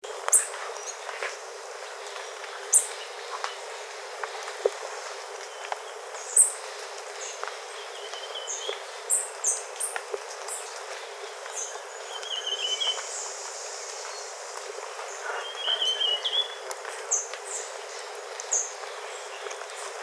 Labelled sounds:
Saffron-crowned Tanager (Tangara xanthocephala)
- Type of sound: call
- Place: Napo, Ecuador
- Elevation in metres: 1500
- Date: 2014-07-11 07:30